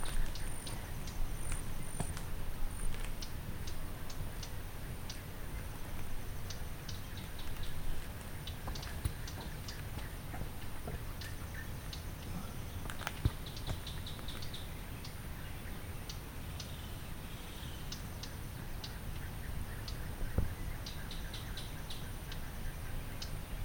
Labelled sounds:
Grey-headed Kingfisher (Halcyon leucocephala)
- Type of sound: call
- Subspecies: leucocephala
- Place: Western Area Forest Reserve, Sierra Leone
- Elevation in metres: 100
- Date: 2022-12-02 08:30